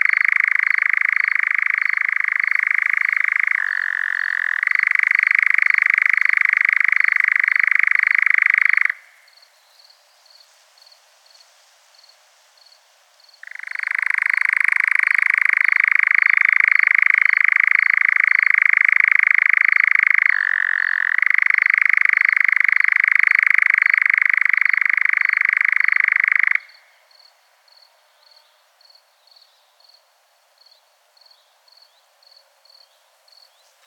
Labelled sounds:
European Nightjar (Caprimulgus europaeus)
- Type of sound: song